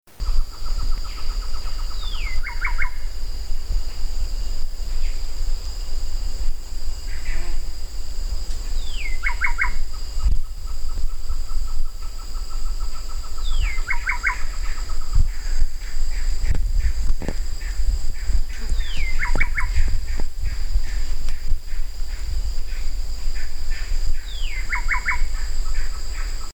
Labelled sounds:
Moustached Wren (Pheugopedius genibarbis)
- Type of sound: call
- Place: Peru Amazonia Lodge, Alto Madre de Dios, Peru
- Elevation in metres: 500
- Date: 2003-09-04 15:00